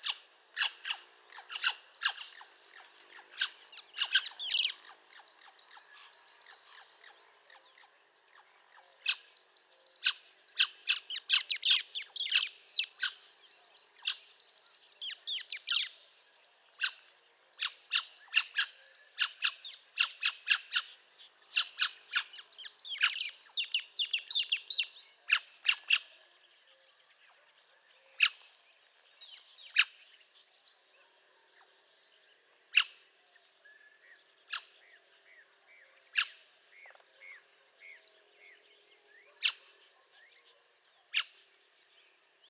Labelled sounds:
Black-throated Magpie-Jay (Calocitta colliei)
- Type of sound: call